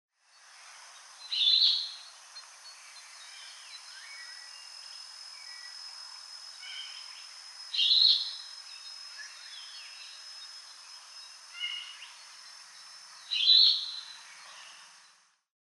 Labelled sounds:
Andaman Cuckooshrike (Coracina dobsoni)